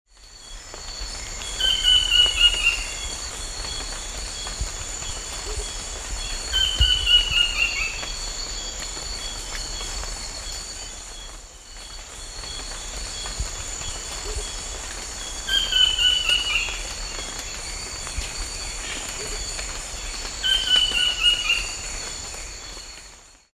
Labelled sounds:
Buff-throated Foliage-gleaner (Automolus ochrolaemus)
- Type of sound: song
- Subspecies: pallidigularis
- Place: Esmeraldas: Playa de Oro, village and vicinity, Río Santiago, Ecuador
- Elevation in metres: 70
- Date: 1997-06-04